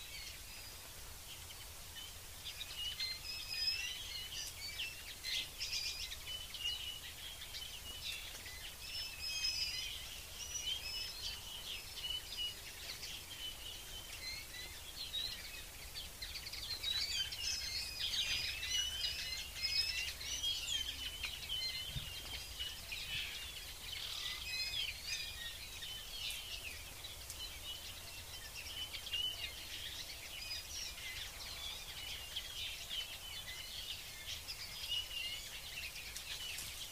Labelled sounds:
Common Linnet (Linaria cannabina)